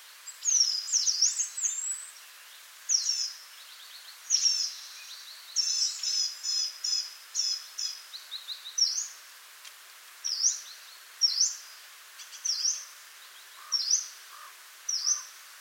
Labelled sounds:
Yellow-browed Warbler (Phylloscopus inornatus)